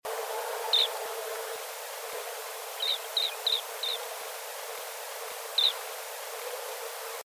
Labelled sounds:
Asian Green Bee-eater (Merops orientalis)
- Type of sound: call
- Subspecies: orientalis
- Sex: male
- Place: Jethwai, Jaisalmer, Rajasthan, India
- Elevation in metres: 220
- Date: 2013-01-21 16:30